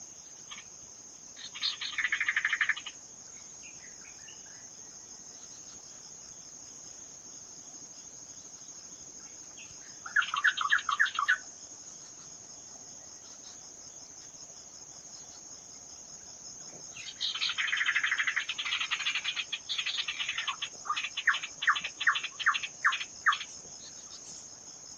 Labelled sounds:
Bold-striped Tit-Babbler (Mixornis bornensis)
- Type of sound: call
- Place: Kalimantan, central; near Batu Enpa, Indonesia
- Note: Previously published on AVoCet as AV4237. Certainty: not specifically indicated; recordist normally sees birds recorded and indicates if any question. GPS: very rough estimate; Kalimantan centroid. not typical noise reduction